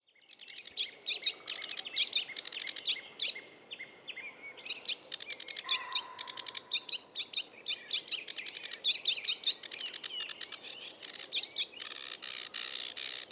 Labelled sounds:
Sedge Warbler (Acrocephalus schoenobaenus)
- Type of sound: song
- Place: Gmina Wyry (near Wyry), Powiat mikołowski, Śląskie, Poland
- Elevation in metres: 280
- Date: 2021-05-09 06:07
- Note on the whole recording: A cluster of trees and reed bed in the field, ME 66, Tascam DR-100 MK III